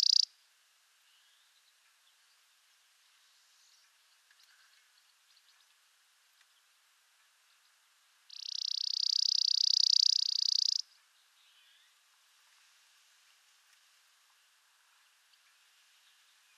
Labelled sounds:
Chipping Sparrow (Spizella passerina)
- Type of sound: song